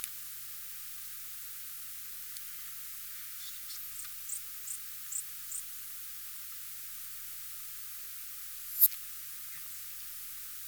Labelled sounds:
Poecilimon affinis
- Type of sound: calling song
- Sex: male
- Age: adult
- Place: Sofija, Umg. Rila-Kloster (23° 25' E, 42° 10' N), elev. 1500 m, coll. K.-G. & M. Heller, location: loc_HEL01026, Bulgaria
- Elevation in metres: 1500
- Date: 2001-07-28
- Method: studio recording
- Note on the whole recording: original filename: POAF0109.wav, morgens; or CH5499 or CH6198